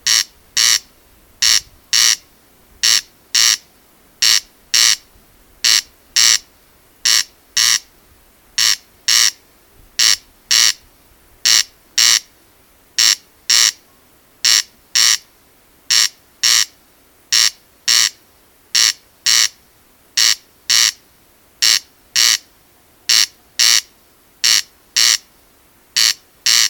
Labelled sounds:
Corn Crake (Crex crex)
- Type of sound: song